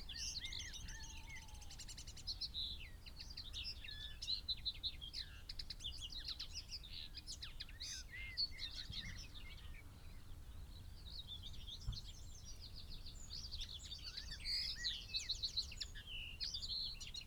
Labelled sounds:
Common Whitethroat (Curruca communis)
- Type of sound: song